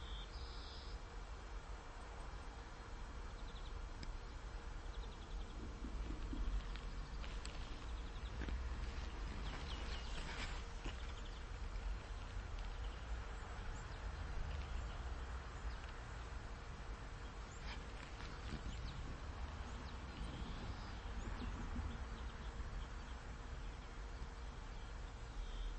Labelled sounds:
European Greenfinch (Chloris chloris)
- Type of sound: song